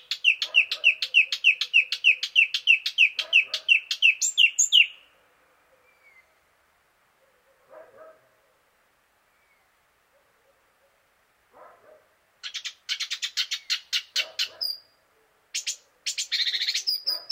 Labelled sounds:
Marsh Warbler (Acrocephalus palustris)
- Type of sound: song